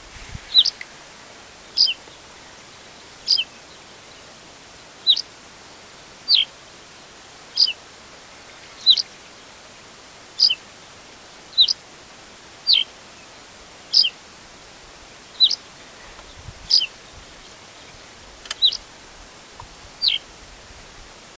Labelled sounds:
Nicholson's Pipit (Anthus nicholsoni)
- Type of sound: song